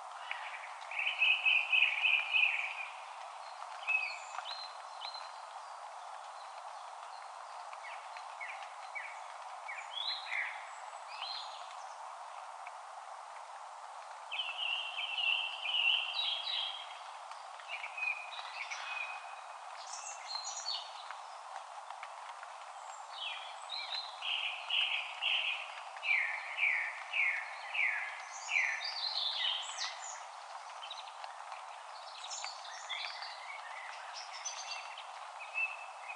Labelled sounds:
Song Thrush (Turdus philomelos)
- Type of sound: song